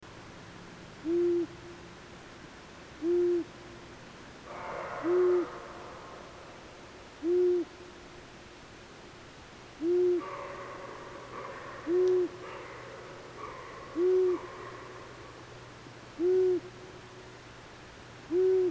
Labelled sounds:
Long-eared Owl (Asio otus)
- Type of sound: song
- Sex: male
- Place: Edån, Unden Västra Götaland, Sweden
- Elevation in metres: 120
- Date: 2014-03-28 21:44